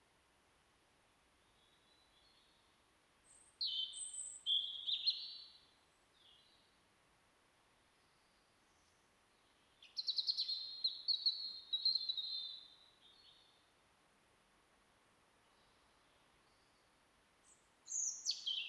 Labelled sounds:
European Robin (Erithacus rubecula)
- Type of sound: song